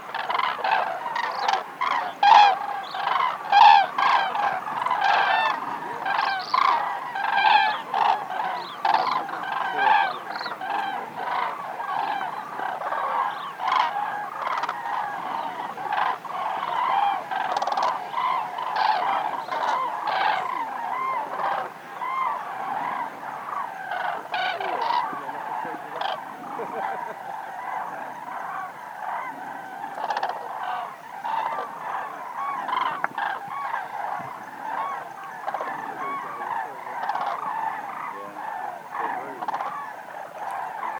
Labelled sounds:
Common Crane (Grus grus)
- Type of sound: flight call